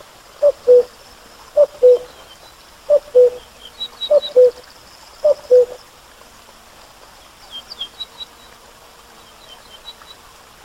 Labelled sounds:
Common Cuckoo (Cuculus canorus)
- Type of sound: song